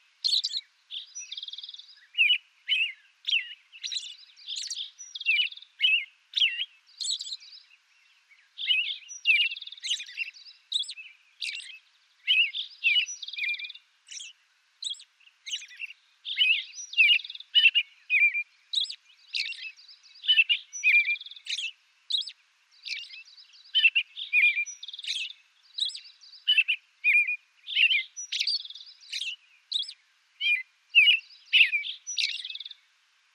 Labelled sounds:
American Robin (Turdus migratorius)
- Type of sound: song